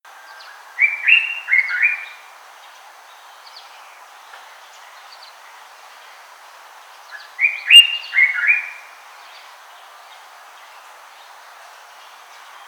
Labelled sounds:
Dark-capped Bulbul (Pycnonotus tricolor)
- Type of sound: song
- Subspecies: layardi
- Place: Research Flats on campus, University of Dar es salaam, Tanzania
- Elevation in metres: 100
- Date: 2018-10-27 06:24
- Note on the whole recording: Volume increase and high pass filter applied using in Audacity. Have cut species away